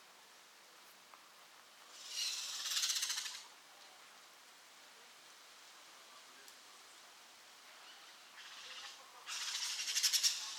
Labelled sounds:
Yellow-chevroned Parakeet (Brotogeris chiriri)
- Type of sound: flight call
- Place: UCDB campus, Campo Grande, Mato Grosso do Sul, Brazil
- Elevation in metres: 650
- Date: 2017-04-09 08:00
- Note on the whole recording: Calling near edge of dense forest on college campus in outskirts of urban city. Recording high-pass filtered